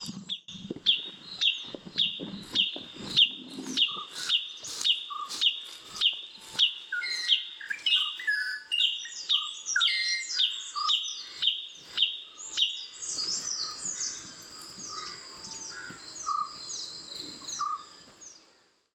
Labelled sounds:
Greater Racket-tailed Drongo (Dicrurus paradiseus)
- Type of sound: call
- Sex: male
- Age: adult
- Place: Aralam Wildlife Sanctuary, India
- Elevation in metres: 100
- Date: 2023-03-11 06:00